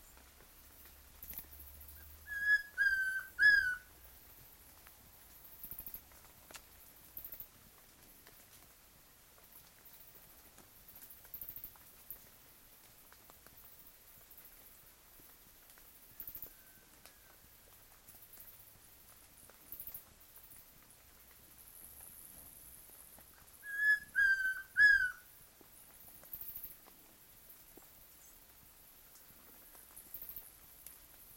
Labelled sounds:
Chestnut-crowned Antpitta (Grallaria ruficapilla)
- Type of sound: song